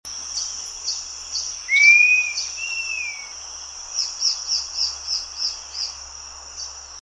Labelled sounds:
Rufous Mourner (Rhytipterna holerythra)
- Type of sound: song
- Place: Rancho Naturalista, Costa Rica
- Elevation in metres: 900
- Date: 2004-03-07